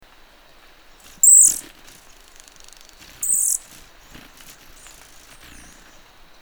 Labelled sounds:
Velvet-purple Coronet (Boissonneaua jardini)
- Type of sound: call
- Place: RNA Las Tangaras, Choco, Colombia
- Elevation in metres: 1800
- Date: 2011-06-24 13:00
- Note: natural vocalization; calls from a bird foraging at some flowers at the edge of a clearing